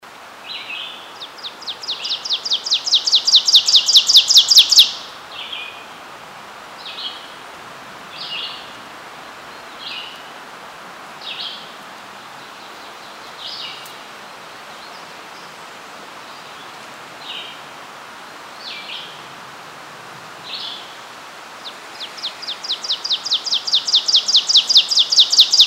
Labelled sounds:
Ovenbird (Seiurus aurocapilla)
- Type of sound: song
- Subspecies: aurocapilla
- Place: Schoolhouse Gap Trail, Great Smoky Mountains National Park, Tennessee, United States
- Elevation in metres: 500
- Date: 2012-05-02